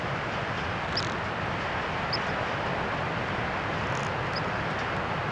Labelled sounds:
Black Redstart (Phoenicurus ochruros)
- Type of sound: nocturnal flight call
- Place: Cost ar Reun, Ouessant, Finistère, Bretagne, France
- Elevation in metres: 20
- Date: 2019-09-27 01:00